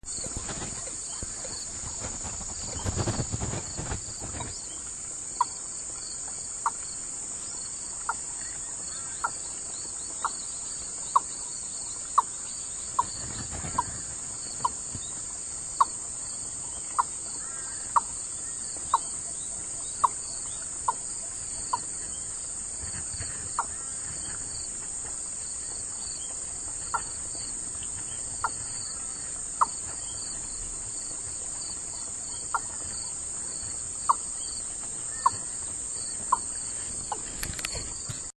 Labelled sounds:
Watercock (Gallicrex cinerea)
- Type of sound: song
- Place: Ishigaki-shi, Okinawa-ken, Japan
- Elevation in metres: 30
- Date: 2007-06-30 07:00